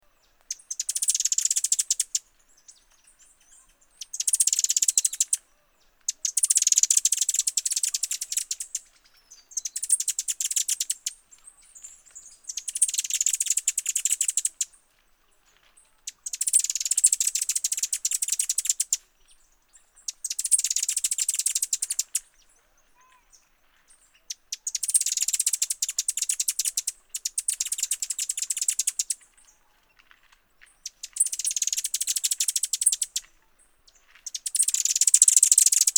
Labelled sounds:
Superciliaried Hemispingus (Thlypopsis superciliaris)
- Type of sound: song
- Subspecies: leucogastra
- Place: Apalla-Andamarca Road, Junin, Peru
- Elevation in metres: 2800
- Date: 2011-09-30 11:40